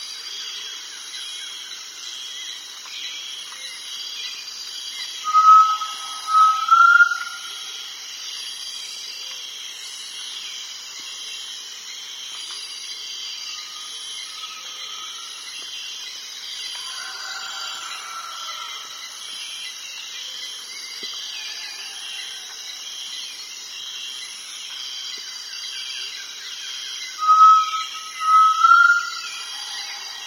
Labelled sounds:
Undulated Tinamou (Crypturellus undulatus)
- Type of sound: song